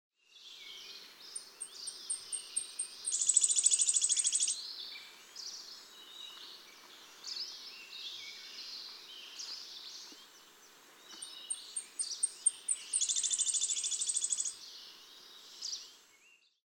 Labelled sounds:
Gansu Leaf Warbler (Phylloscopus kansuensis)
- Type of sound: song
- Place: Beishan National Forest Park, Qinghai, China
- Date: 2019-07-07 07:30